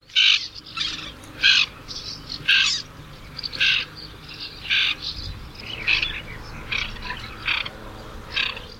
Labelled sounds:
White-winged Tern (Chlidonias leucopterus)
- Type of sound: call
- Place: Gmina Goniądz (near Goniądz), moniecki, podlaskie, Poland
- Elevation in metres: 110
- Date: 2011-05-24 07:00